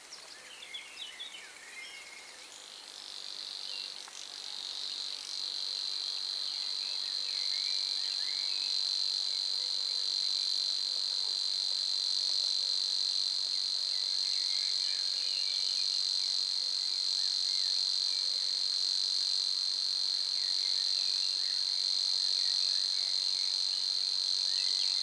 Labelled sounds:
Savi's Warbler (Locustella luscinioides)